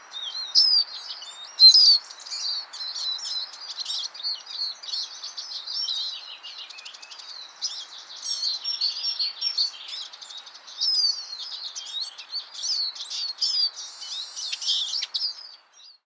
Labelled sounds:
Eurasian Siskin (Spinus spinus)